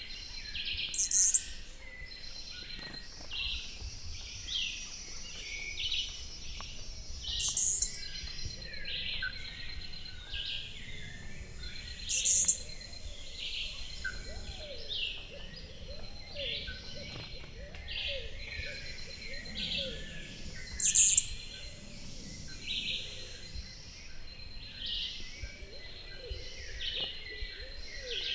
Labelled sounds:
Uniform Finch (Haplospiza unicolor)
- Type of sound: song